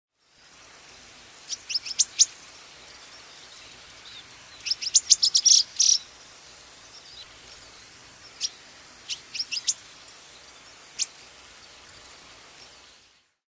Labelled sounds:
Pin-tailed Whydah (Vidua macroura)
- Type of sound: call
- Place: Rohr Park (near Bonita), San Diego County, California, United States
- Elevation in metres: 30
- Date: 2021-09-11 08:21